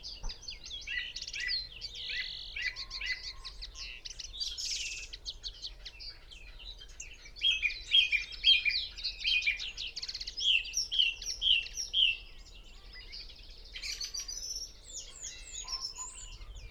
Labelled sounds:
Song Thrush (Turdus philomelos)
- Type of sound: song